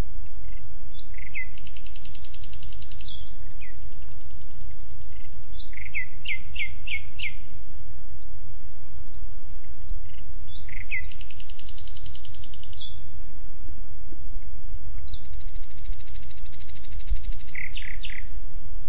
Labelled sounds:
Common Nightingale (Luscinia megarhynchos)
- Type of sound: song